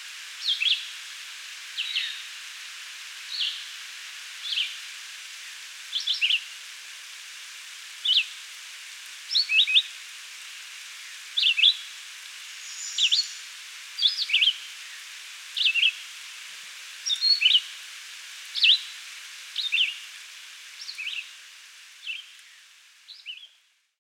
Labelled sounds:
Red-eyed Vireo (Vireo olivaceus)
- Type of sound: song